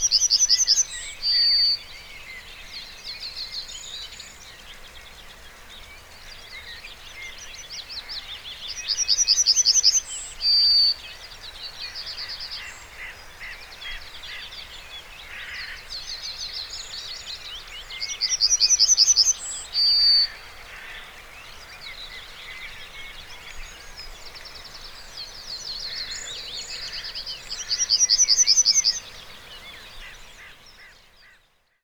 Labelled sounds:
Yellowhammer (Emberiza citrinella)
- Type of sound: song